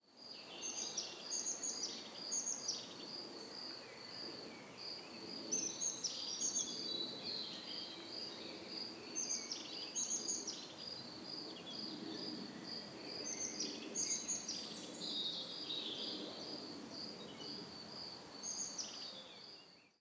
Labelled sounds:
European Crested Tit (Lophophanes cristatus)
- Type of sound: song
- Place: Lisle-sur-Tarn, Tarn, Occitanie, France
- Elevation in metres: 260
- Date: 2017-05-13 19:30
- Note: High-pass filter (1250Hz, 6dB)